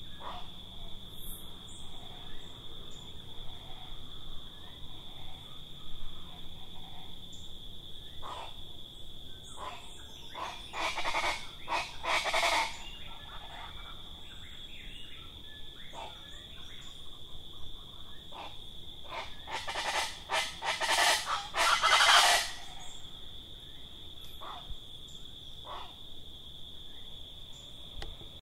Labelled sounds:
Colombian Chachalaca (Ortalis columbiana)
- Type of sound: song